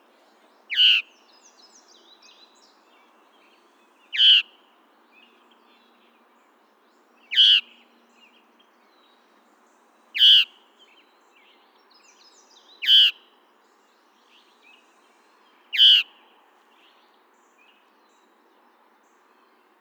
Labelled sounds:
Veery (Catharus fuscescens)